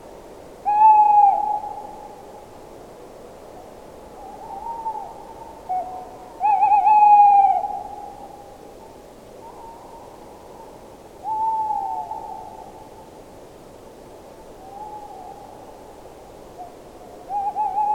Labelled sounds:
Tawny Owl (Strix aluco)